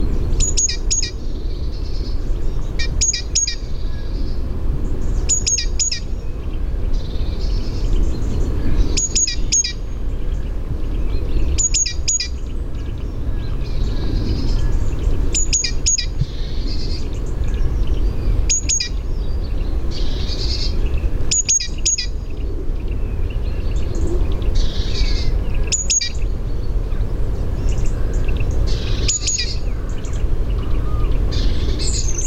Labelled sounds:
Great Tit (Parus major)
- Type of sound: call
- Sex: male
- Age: adult
- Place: Great Britain (near Trimpley), Worcestershire, England, United Kingdom
- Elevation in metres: 60
- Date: 2024-02-24 12:00
- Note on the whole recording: Bird calling inbetween bouts of preening